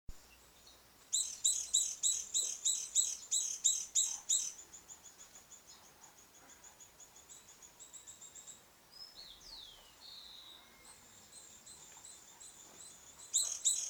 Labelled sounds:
Shining-green Hummingbird (Chrysuronia goudoti)
- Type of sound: begging call
- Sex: male
- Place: Garzon, Huila, Colombia
- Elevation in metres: 800
- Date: 2014-04-13 06:30
- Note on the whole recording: One single individual singing inside of a Garden of house with feeders, The hummingbird started singing since 06_00 hours